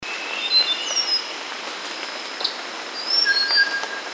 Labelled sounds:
Bornean Blue Flycatcher (Cyornis superbus)
- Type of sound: call, song
- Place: Kubah National Park, waterfall trail, Sarawak, Malaysia
- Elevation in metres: 330
- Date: 2014-02-17 09:04